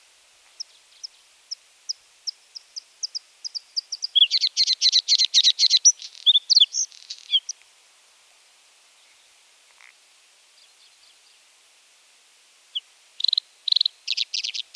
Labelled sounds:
Bluethroat (Luscinia svecica)
- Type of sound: song